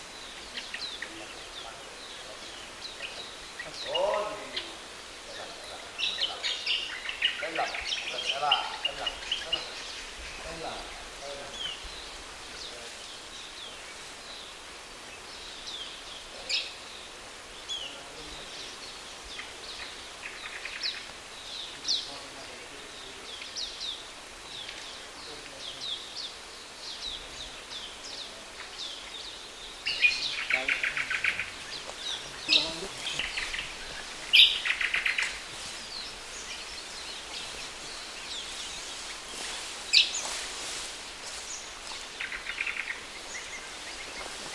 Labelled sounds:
Indonesian Honeyeater (Lichmera limbata)
- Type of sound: call